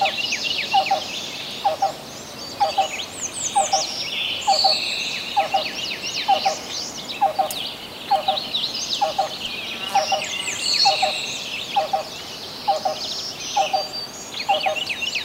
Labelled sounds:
Black-billed Cuckoo (Coccyzus erythropthalmus)
- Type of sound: song